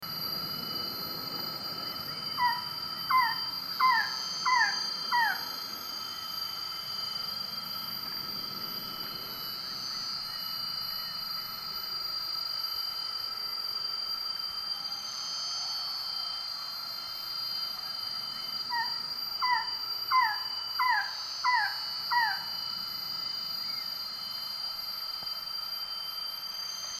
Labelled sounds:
Red-naped Trogon (Harpactes kasumba)
- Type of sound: song
- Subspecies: kasumba
- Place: Johor, Panti Forest Reserve, Bunker Trail, c.1km, Malaysia
- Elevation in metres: 30
- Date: 2013-03-23 09:33